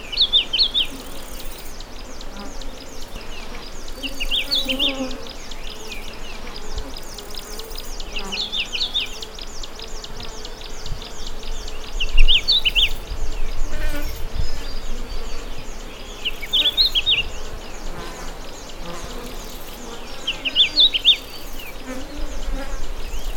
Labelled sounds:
Bianchi's Warbler (Phylloscopus valentini)
- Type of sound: song